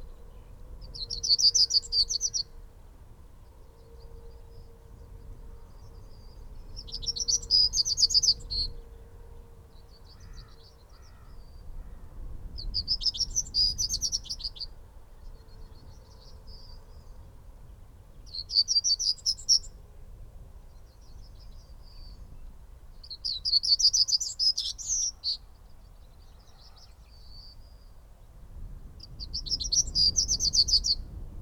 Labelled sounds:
Yellowhammer (Emberiza citrinella)
- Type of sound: song